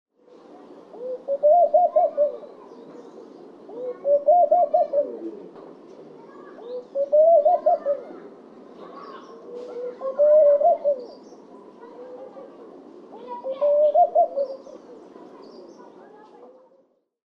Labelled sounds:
Laughing Dove (Spilopelia senegalensis)
- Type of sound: song
- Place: Janjanbureh, Janjanbureh, Central River, Gambia
- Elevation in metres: 10
- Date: 2018-06-23 13:00